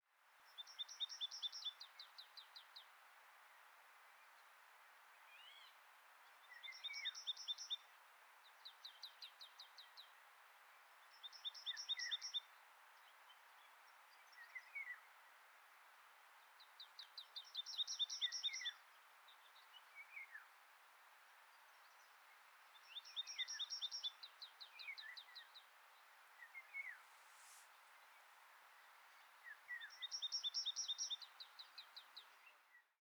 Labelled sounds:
White-capped Bunting (Emberiza stewarti)
- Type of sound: song
- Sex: male
- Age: adult
- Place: Chilishtak, Шурообод, Вилояти Хатлон, Tajikistan
- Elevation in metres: 1700
- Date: 2022-06-20 07:30